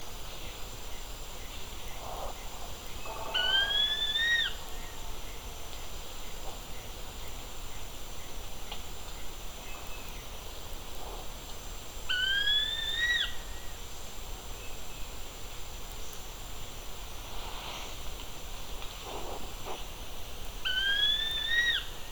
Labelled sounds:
Rufous-tailed Flatbill (Ramphotrigon ruficauda)
- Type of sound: song
- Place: Tabajos tracks, Sao Gabriel da Cachoeira, Amazonas, Brazil
- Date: 2006-07-24 08:00
- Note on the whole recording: ID certainty 100%. (Archiv. tape 394 side A track 2 seq. A)